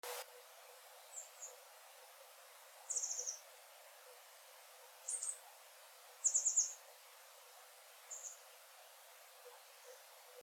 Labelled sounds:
Eurasian Blue Tit (Cyanistes caeruleus)
- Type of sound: call
- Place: Siebentischwald, Augsburg, Bavarian Swabia, Bavaria, Germany
- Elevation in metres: 500
- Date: 2017-11-08 13:30